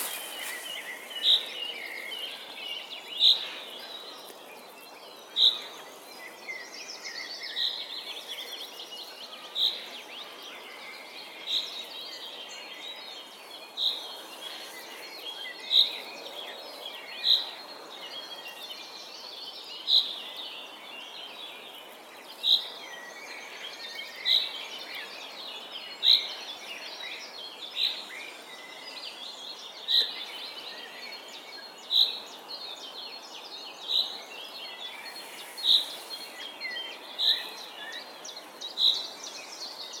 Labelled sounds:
Common Chaffinch (Fringilla coelebs)
- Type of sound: call
- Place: Bobingen / Schwettinger -in Bayern, Germany
- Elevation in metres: 516
- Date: 2019-05-16 09:00